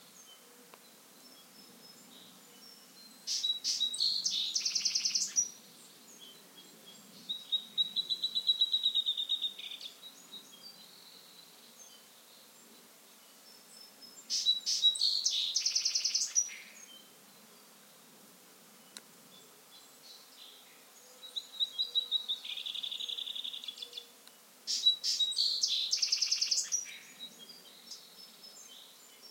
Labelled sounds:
Abert's Towhee (Melozone aberti)
- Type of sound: song